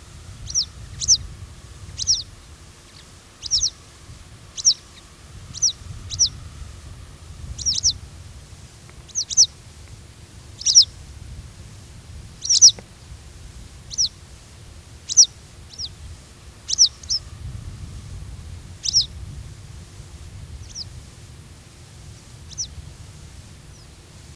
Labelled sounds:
Western Yellow Wagtail (Motacilla flava)
- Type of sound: call